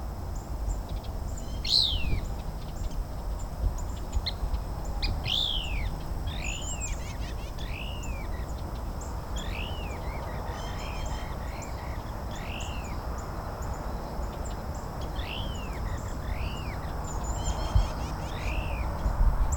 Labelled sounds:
Couch's Kingbird (Tyrannus couchii)
- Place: Sinton, San Patricio County, Texas, United States
- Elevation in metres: 10
- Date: 2021-11-09 08:30